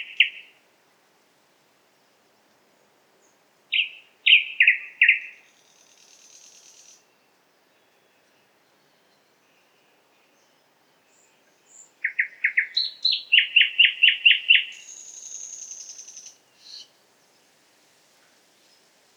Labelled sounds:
Thrush Nightingale (Luscinia luscinia)
- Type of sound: song